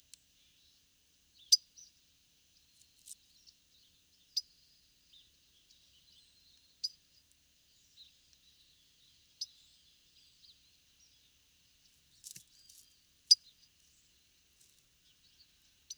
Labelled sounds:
Blue Grosbeak (Passerina caerulea)
- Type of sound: call
- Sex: male
- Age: adult
- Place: Guadalupe Hidalgo, San Lorenzo Cacaotepec, Oaxaca, Mexico
- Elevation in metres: 1600
- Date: 2024-03-02 08:26